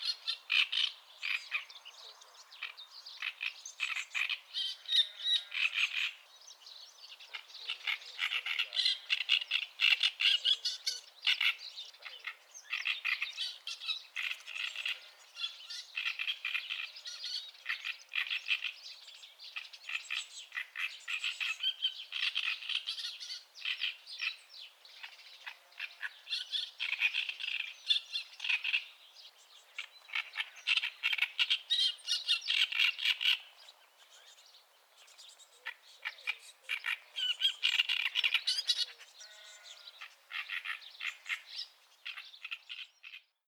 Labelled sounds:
Great Reed Warbler (Acrocephalus arundinaceus)
- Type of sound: song